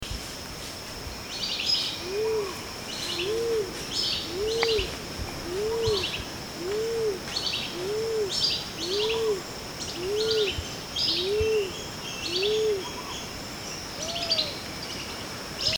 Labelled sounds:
Wallace's Fruit Dove (Ptilinopus wallacii)
- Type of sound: song
- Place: Tanimbar Islands: Site 1 Yamdena, Maluku, Indonesia
- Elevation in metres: 40
- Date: 2012-08-19 09:20
- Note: In taller trees of a remnant forest patch along a stream - calling from fairly high up at times. Full song (no notes missing). Possibly same bird as XC121992